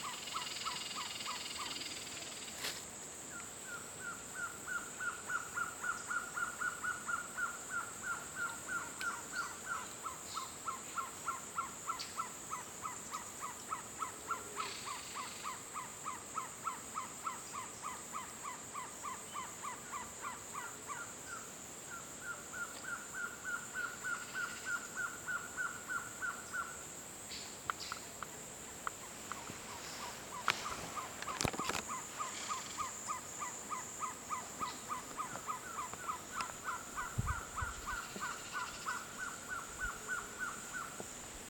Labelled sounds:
Gartered Trogon (Trogon caligatus)
- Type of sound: song